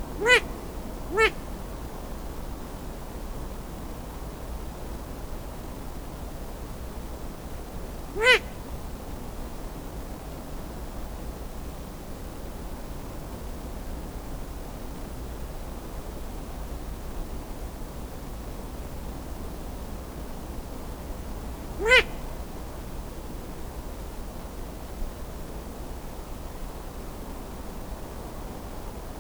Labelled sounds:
Long-eared Owl (Asio otus)